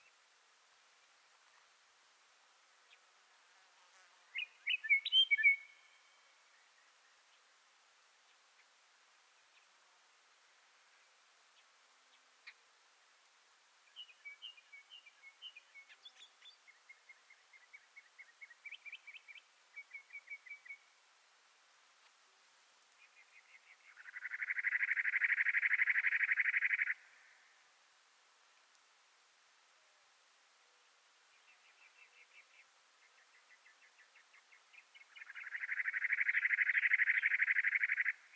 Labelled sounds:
Scott's Oriole (Icterus parisorum)
- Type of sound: song